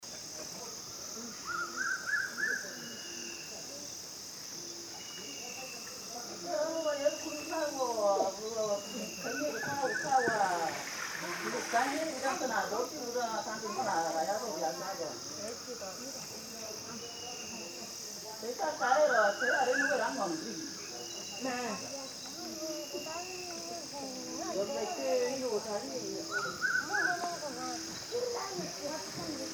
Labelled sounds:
Pacific Koel (Eudynamys orientalis)
- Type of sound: song
- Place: above Mupi Gunung, Kabupaten Manokwari, Papua Barat, Indonesia
- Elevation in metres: 1700
- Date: 2018-11-27 05:23